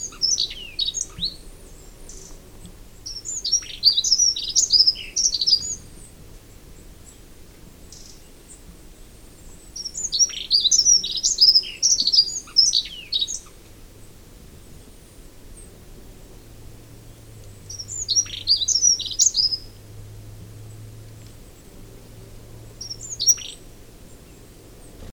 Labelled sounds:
Dunnock (Prunella modularis)
- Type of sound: song